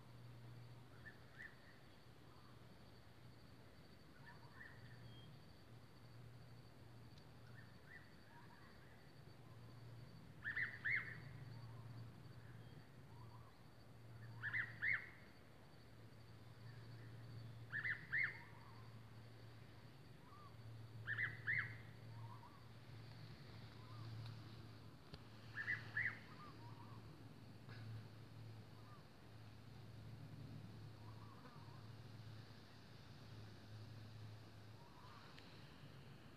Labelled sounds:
Elegant Pitta (Pitta elegans)